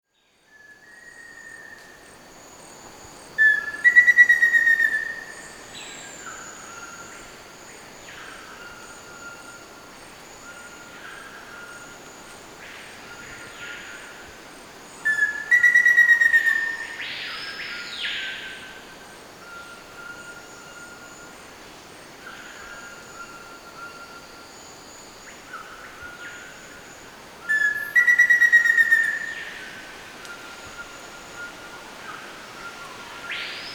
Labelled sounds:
Black-faced Antthrush (Formicarius analis)
- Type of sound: song
- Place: Mont Itoupé, French Guiana
- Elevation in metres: 500
- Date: 2010-10-09